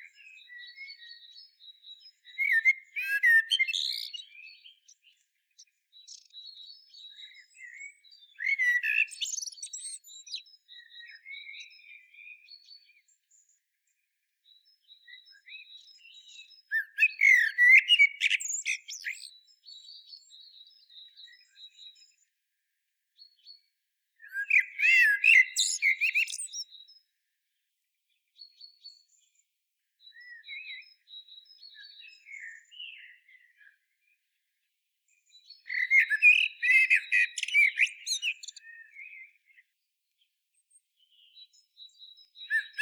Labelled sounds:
Common Blackbird (Turdus merula)
- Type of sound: song